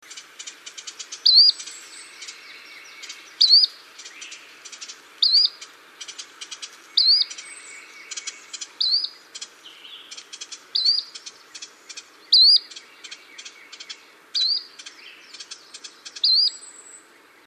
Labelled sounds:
Yellow-bellied Flycatcher (Empidonax flaviventris)
- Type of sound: call
- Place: Congaree NP, SC, United States
- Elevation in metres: 30
- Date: 2006-03-15